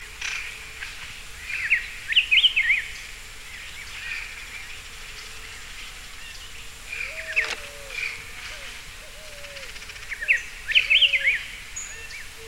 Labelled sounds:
Black-headed Grosbeak (Pheucticus melanocephalus)
- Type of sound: song
- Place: Panuco road, Sinaloa, Mexico
- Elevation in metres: 600
- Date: 2002-04-04 09:00
- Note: ID certainty 70%. (Archiv. tape 146 side A track 43 seq. B)